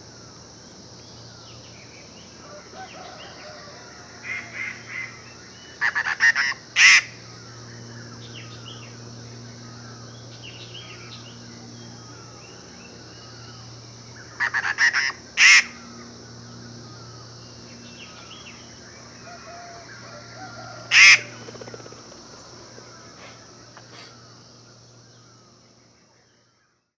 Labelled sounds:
Grey Treepie (Dendrocitta formosae)
- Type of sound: call